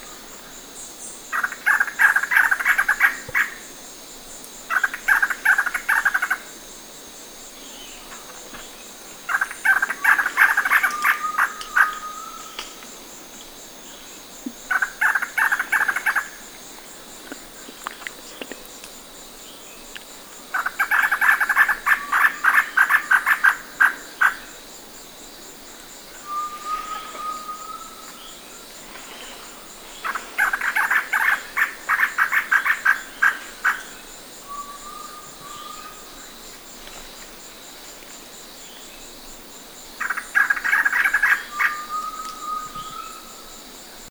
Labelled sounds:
Bananal Antbird (Cercomacra ferdinandi)
- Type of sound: canto